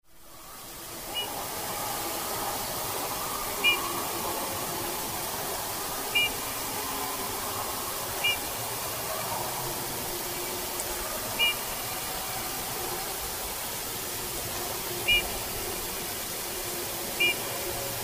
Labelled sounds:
Eurasian Bullfinch (Pyrrhula pyrrhula)
- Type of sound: call, trumpet-call
- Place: Højbjerg, Aarhus Municipality, Central Denmark Region, Denmark
- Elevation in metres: 50
- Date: 2004-10-26 12:00